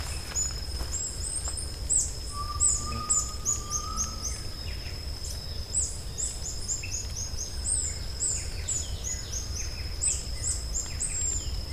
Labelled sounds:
Reddish Hermit (Phaethornis ruber)
- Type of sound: song
- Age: adult
- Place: Trilha do tamanduá - Parque Estadual Altamiro de Moura Pacheco, Goianápolis - Goiás, Brazil
- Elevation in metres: 800
- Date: 2024-01-04 8:47
- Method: in the hand